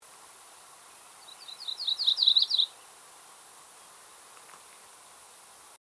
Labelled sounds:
Audubon's Warbler (Setophaga auduboni)
- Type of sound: song
- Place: Chicken Creek, Pine Forest Range, Humboldt County, Nevada, United States
- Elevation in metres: 2100
- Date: 2019-07-04 06:00